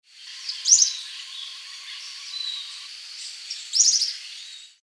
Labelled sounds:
Sao Paulo Tyrannulet (Phylloscartes paulista)
- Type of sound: call
- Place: PN Ybyturuzu, Central, Paraguay
- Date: 2000-08-23